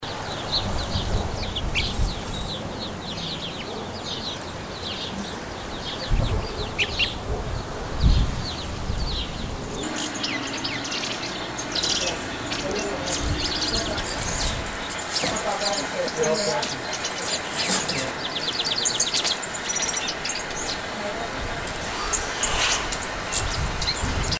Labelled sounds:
Brown-capped Rosy Finch (Leucosticte australis)
- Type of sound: call
- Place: Crested Butte, Gunnison County, Colorado, United States
- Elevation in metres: 2500
- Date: 2010-04-21
- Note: Possible Cassin's Finch too. A large group around some feeders in town